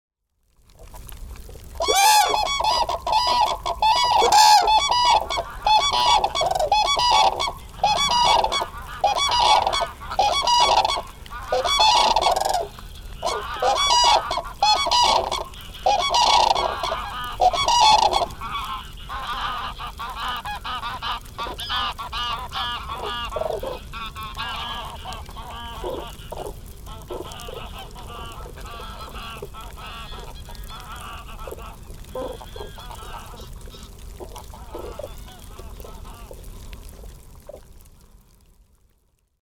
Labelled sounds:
Common Crane (Grus grus)
- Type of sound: song
- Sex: female, male
- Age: adult
- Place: Gmina Somianka (near Somianka-Parcele), Powiat wyszkowski, Mazowieckie, Poland
- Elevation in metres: 100
- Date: 2021-01-23 16:00
- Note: Snow falling